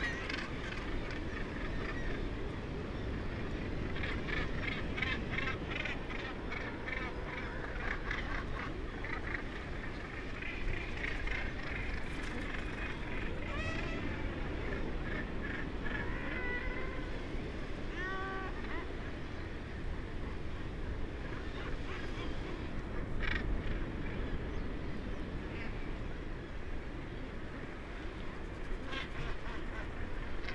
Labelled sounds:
Northern Gannet (Morus bassanus)